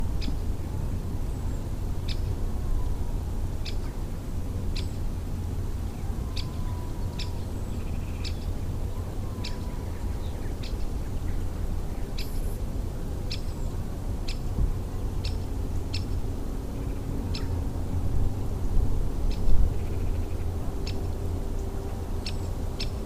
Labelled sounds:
Great Spotted Woodpecker (Dendrocopos major)
- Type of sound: call
- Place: Strandcamping Groede, camping in Zeeland direct aan zee (near Groede), Sluis, Zeeland, Netherlands
- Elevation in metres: 0
- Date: 2020-10-19 12:27